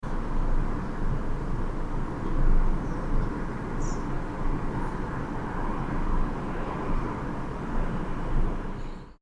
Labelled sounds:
European Pied Flycatcher (Ficedula hypoleuca)
- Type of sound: nocturnal flight call
- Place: Pihlajamäki, Helsinki, Uusimaa, Finland
- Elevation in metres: 40
- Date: 2021-08-21 02:59